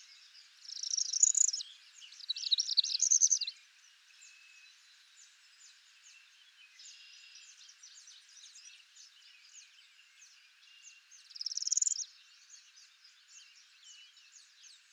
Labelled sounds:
Northern Parula (Setophaga americana)